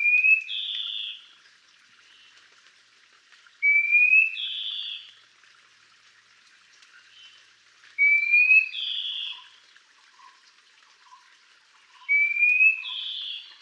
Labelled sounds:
Marbled Wren-Babbler (Turdinus marmoratus)
- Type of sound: song